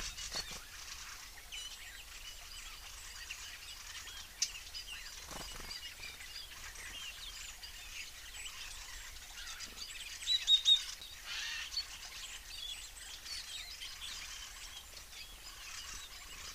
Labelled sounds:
Mistle Thrush (Turdus viscivorus)